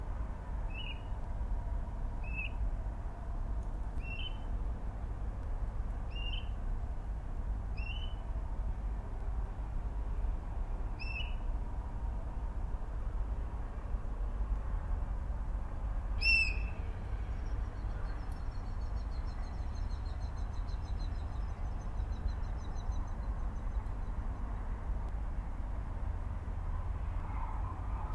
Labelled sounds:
European Golden Plover (Pluvialis apricaria)
- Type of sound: nocturnal flight call
- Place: Jarrow, County Durham, Great Britain, United Kingdom
- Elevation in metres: 30
- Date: 2021-02-21 23:13